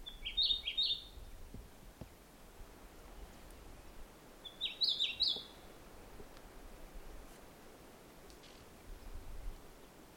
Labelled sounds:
Whistler's Warbler (Phylloscopus whistleri)